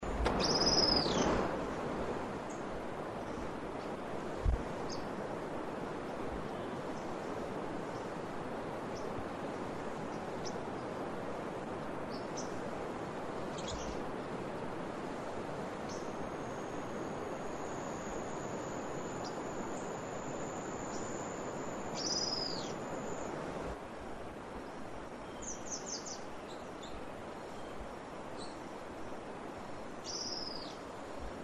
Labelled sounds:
Cinnamon-faced Tyrannulet (Phylloscartes parkeri)
- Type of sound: song
- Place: Manu Road below San Pedro, Peru
- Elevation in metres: 1200
- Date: 2006-05-16 10:00